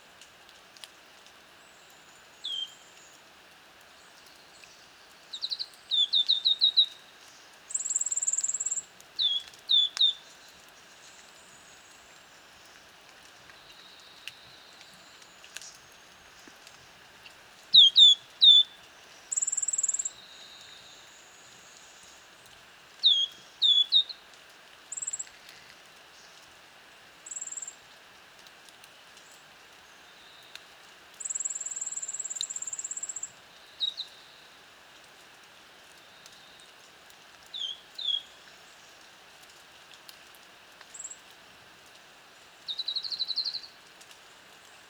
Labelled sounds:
Scrubtit (Acanthornis magna)
- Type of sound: call